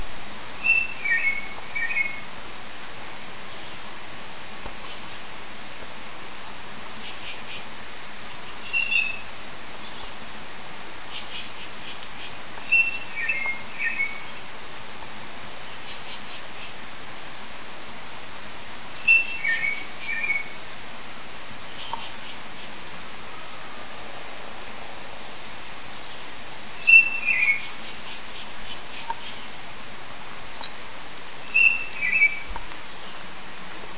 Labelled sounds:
Red-crowned Ant Tanager (Habia rubica)
- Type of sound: song
- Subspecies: rubica
- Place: Rio Bonito de Baixo - Nova Friburgo - RJ, Brazil
- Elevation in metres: 800
- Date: 2014-08-24 07:00